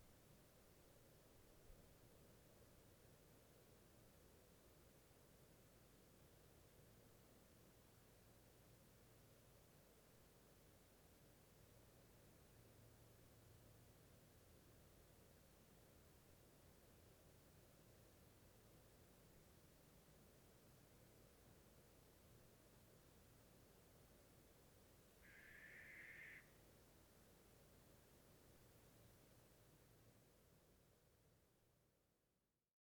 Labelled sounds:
Western Barn Owl (Tyto alba)
- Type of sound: call